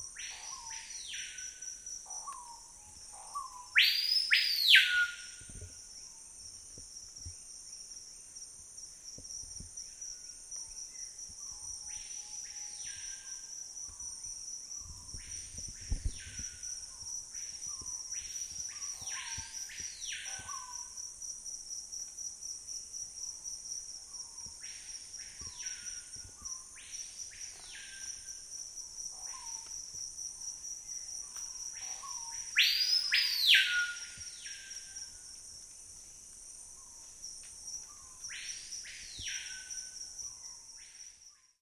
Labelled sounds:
Screaming Piha (Lipaugus vociferans)
- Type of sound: song